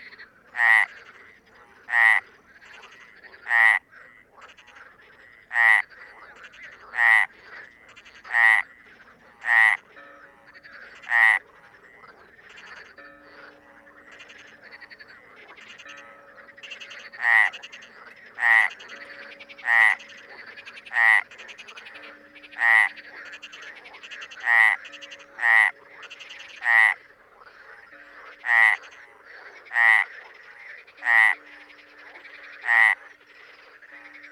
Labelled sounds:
Mediterranean Tree Frog (Hyla meridionalis)
- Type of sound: advertisement call